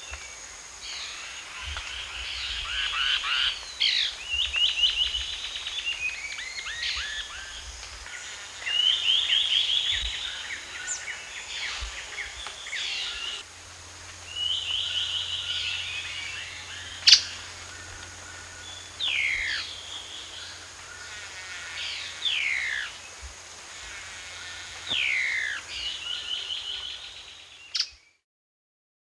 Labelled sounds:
Rufous-throated Antbird (Gymnopithys rufigula)
- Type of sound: song